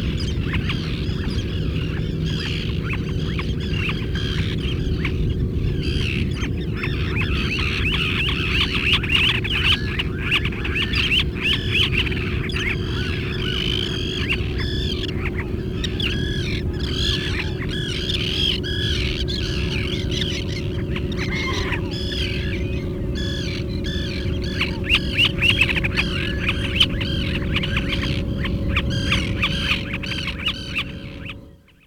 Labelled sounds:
Semipalmated Plover (Charadrius semipalmatus)
- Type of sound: call